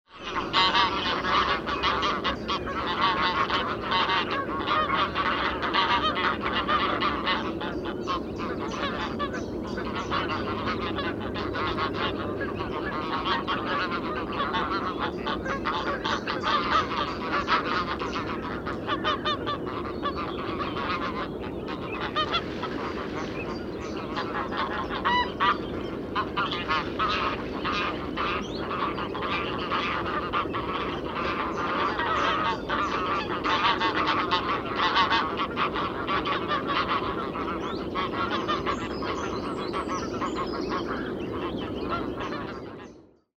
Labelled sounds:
Greylag Goose (Anser anser)
- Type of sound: call
- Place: Mechels Broek, Mechelen, Antwerpen, Belgium
- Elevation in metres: 0
- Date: 2020-04-16 09:30
- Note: Calls of a group on a lake